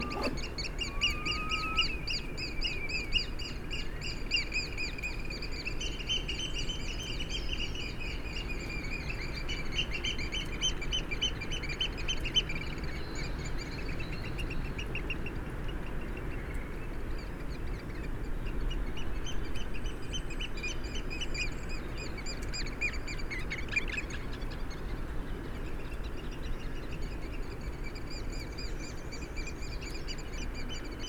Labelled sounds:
Eurasian Oystercatcher (Haematopus ostralegus)
- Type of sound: call
- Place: Dervaig, Argyll and Bute, United Kingdom
- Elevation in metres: 0
- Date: 2013-04-15 05:34